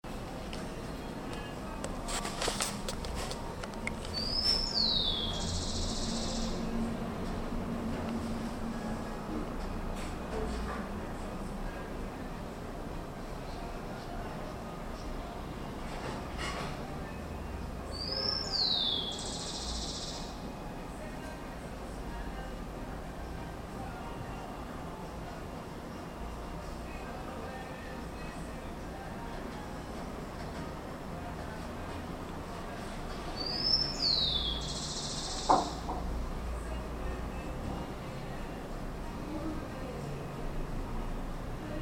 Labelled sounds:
Rufous-collared Sparrow (Zonotrichia capensis)
- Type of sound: song
- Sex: male
- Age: adult
- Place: Trujillo Province, La Libertad Region, Peru
- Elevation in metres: 35
- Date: 2021-12-10 13:30
- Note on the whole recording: No fue modificada. Jardín interior de un Condominio. Posado en una antena. Plumaje de adulto. Macho